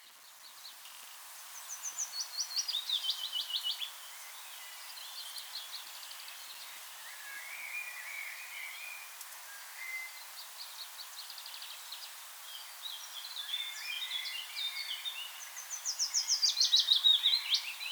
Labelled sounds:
Willow Warbler (Phylloscopus trochilus)
- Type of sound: song
- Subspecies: trochilus
- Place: Crassy, Divonne, Ain, France
- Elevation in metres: 460
- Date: 2014-04-07 17:00